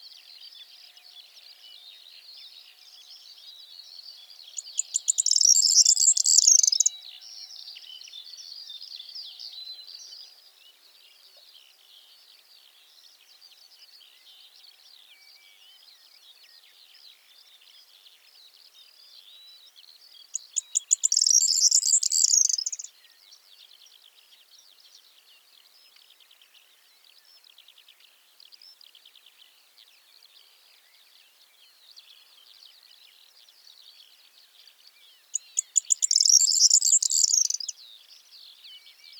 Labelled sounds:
Corn Bunting (Emberiza calandra)
- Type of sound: song